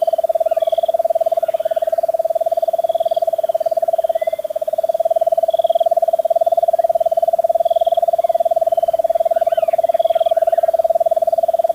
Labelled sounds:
Lesser Nighthawk (Chordeiles acutipennis)
- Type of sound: song